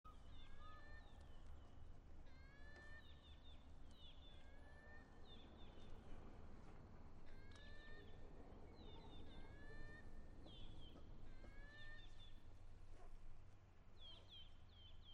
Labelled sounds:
Hooded Mountain Toucan (Andigena cucullata)
- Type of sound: call
- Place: Corani Aqueduct Road, Cochabamba, Bolivia
- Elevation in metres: 2600
- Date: 2016-09-14 07:00
- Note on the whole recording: Two very distant birds